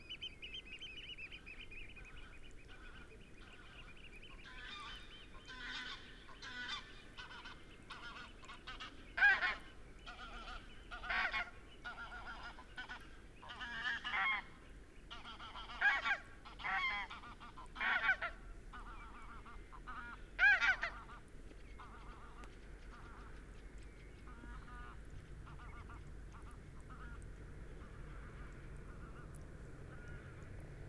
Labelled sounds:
Greylag Goose (Anser anser)
- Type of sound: call, flight call
- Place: Dervaig, Argyll and Bute, United Kingdom
- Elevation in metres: 0
- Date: 2015-04-12 21:07
- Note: Greylag call ... not filtered ... parabolic ... birds coming in